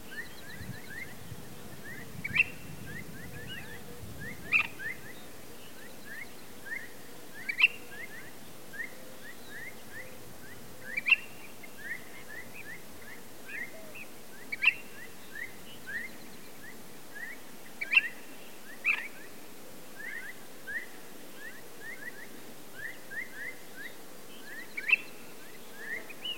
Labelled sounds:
Ash-throated Flycatcher (Myiarchus cinerascens)
- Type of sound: call